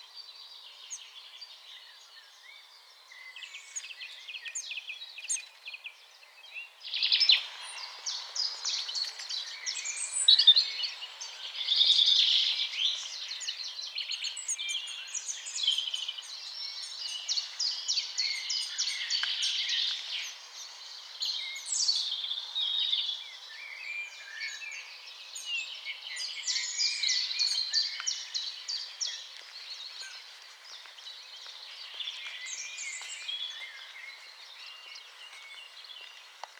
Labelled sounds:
Common Chaffinch (Fringilla coelebs)